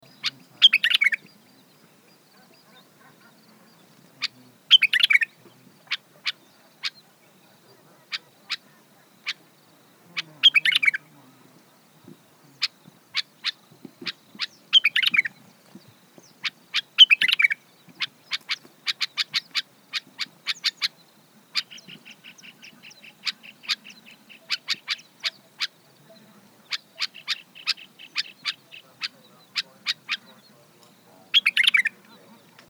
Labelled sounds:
White-eared Bulbul (Pycnonotus leucotis)
- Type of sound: call, song
- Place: West of Chhari Lake, Kutch, Gujarat (1), India
- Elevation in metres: 180
- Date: 2013-01-30 16:20